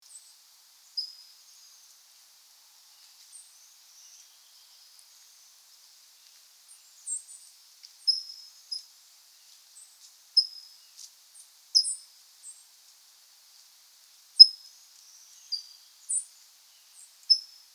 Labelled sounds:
California Towhee (Melozone crissalis)
- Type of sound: call
- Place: McClellan Ranch Preserve, Santa Clara, California, United States
- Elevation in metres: 100
- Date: 2012-09-05 06:49